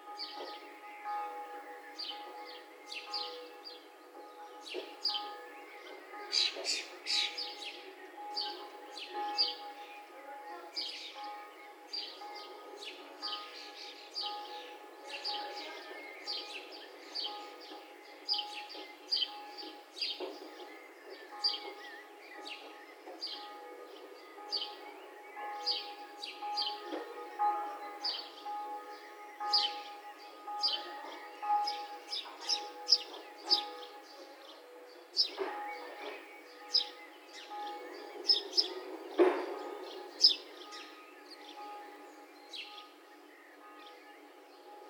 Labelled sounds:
House Sparrow (Passer domesticus)